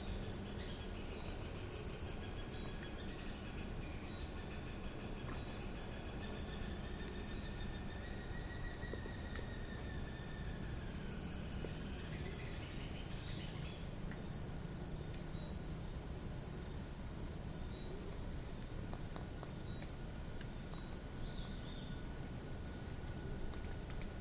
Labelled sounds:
Amazonian Barred Woodcreeper (Dendrocolaptes certhia)
- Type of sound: song